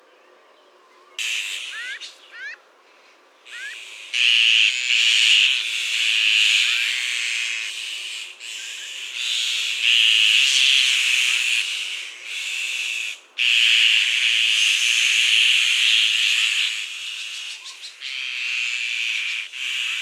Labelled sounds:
Azure-winged Magpie (Cyanopica cyanus)
- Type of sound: alarm call, call
- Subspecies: cyanus
- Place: Mai Po NR Car Park, Hong Kong, China
- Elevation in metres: 10
- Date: 2018-03-13 17:30